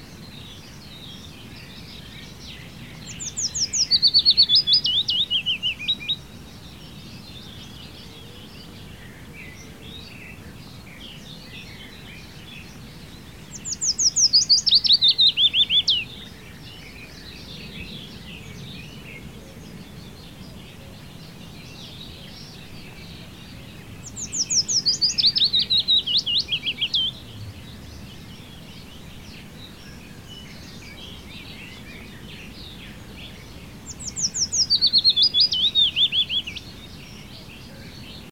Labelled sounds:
Willow Warbler (Phylloscopus trochilus)
- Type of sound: song